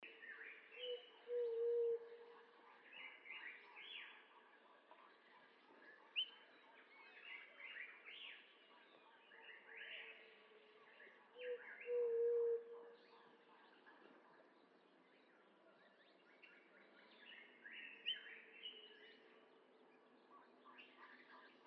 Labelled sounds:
White-tipped Dove (Leptotila verreauxi)
- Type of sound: song
- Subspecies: angelica
- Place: Minas Nuevas, Álamos, Sonora, Mexico
- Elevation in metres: 400
- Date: 2018-07-20 05:49